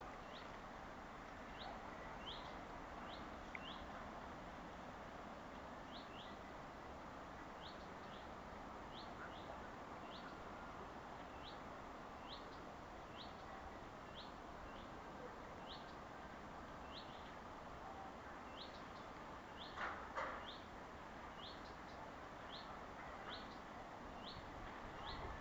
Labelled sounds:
Common Redstart (Phoenicurus phoenicurus)
- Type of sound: call
- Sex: male
- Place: Cheboksary, gorod Cheboksary, Chuvashia, Russian Federation
- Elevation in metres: 100
- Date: 2013-05-03 16:30
- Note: 1, 2 and 4: is Willow Warbler(Phylloscopus trochilus) calls